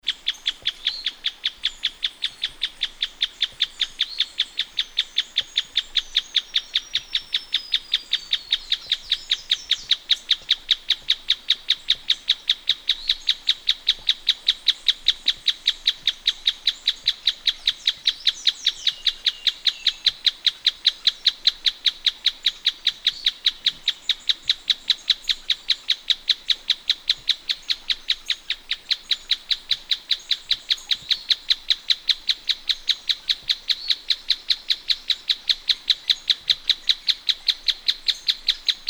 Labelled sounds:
Mouse-colored Tapaculo (Scytalopus speluncae)
- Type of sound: canto
- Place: Núcleo Caboclos - PETAR, Apiai-SP, São Paulo, Brazil
- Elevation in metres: 830
- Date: 2017-03-23 07:10